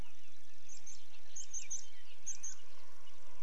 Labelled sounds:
Meadow Pipit (Anthus pratensis)
- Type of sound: flight call
- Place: Lawki Swamp, Biebrza NP, Gm. Trzcianne, moniecki, podlaskie, Poland
- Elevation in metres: 100
- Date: 2020-06-16 5:40